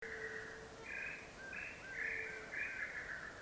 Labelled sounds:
Tataupa Tinamou (Crypturellus tataupa)
- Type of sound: song
- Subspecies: tataupa
- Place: Capanema, Parana, Brazil
- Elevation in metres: 280
- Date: 2013-09-10 15:30